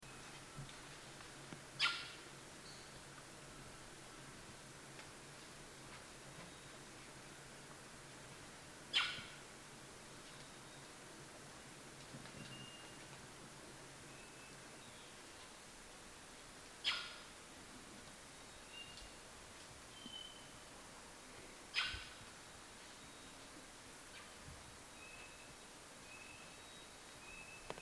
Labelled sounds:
Bower's Shrikethrush (Colluricincla boweri)
- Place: Mt. Lewis, Julatten, Queensland, Australia
- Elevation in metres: 1000
- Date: 2021-04-08 11:00
- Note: A bird calling from beside a clearing in the rainforest. Possibly a Bower's Shrike-thrush